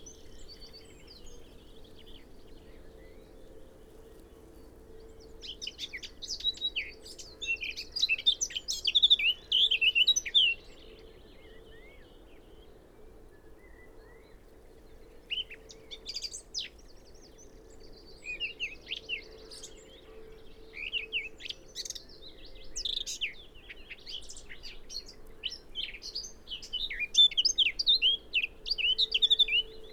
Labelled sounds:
Eurasian Blackcap (Sylvia atricapilla)
- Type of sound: song